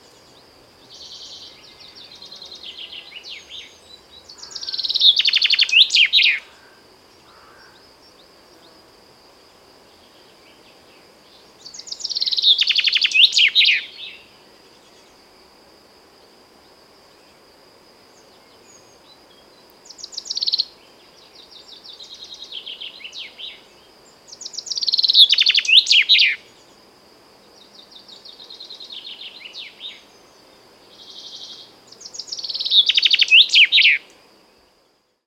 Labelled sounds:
Common Chaffinch (Fringilla coelebs)